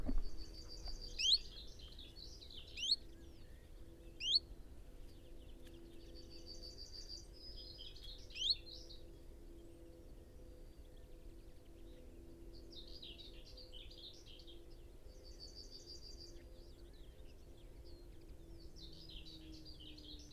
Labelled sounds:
Common Chiffchaff (Phylloscopus collybita)
- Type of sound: call, song
- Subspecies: collybita
- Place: Ryedale District (near Helperthorpe), North Yorkshire, England, United Kingdom
- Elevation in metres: 80
- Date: 2022-05-28 08:30